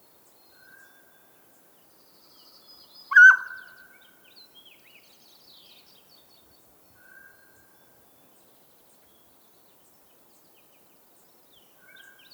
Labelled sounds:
Mountain Quail (Oreortyx pictus)
- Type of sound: song